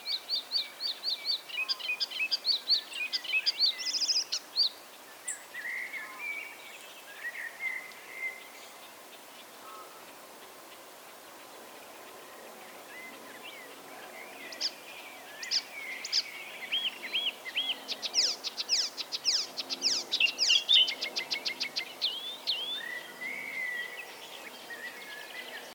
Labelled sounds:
Icterine Warbler (Hippolais icterina)
- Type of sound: song